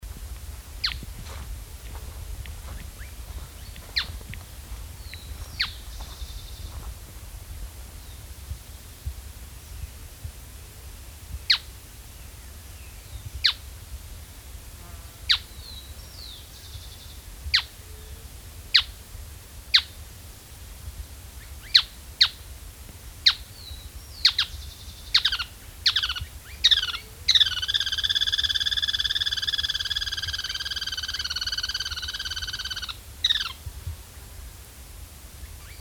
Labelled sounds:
Ash-colored Tapaculo (Myornis senilis)
- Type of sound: song
- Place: Chimborazo: 8 km NE Pallatanga, Ecuador
- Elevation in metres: 2500
- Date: 2018-04-06 11:08
- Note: Just to document presence